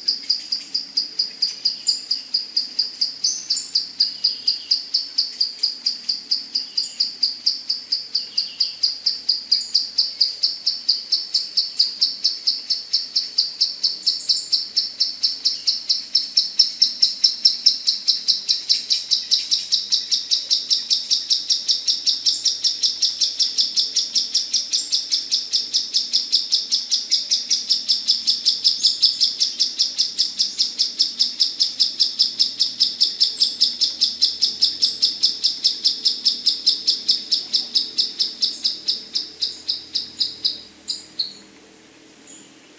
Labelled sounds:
Plain-winged Woodcreeper (Dendrocincla turdina)
- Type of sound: song